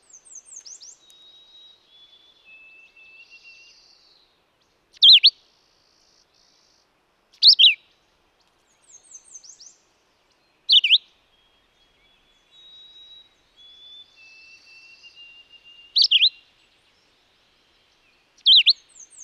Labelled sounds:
Philadelphia Vireo (Vireo philadelphicus)
- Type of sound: song